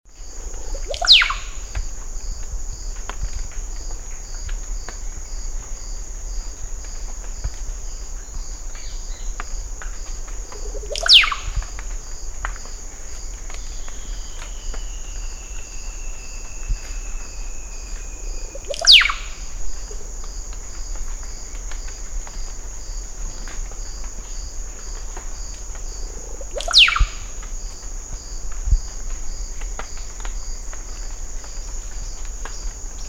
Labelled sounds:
Russet-backed Oropendola (Psarocolius angustifrons)
- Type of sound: Song
- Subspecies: alfredi
- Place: Amazonia Lodge, Alto Madre de Dios, Peru
- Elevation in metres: 450
- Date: 2009-06-24 10:50
- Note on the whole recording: Sing feeding in flowering tree